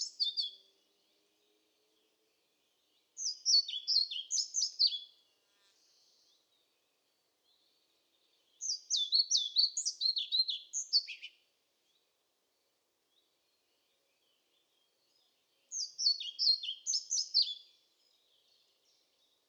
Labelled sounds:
European Pied Flycatcher (Ficedula hypoleuca)
- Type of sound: song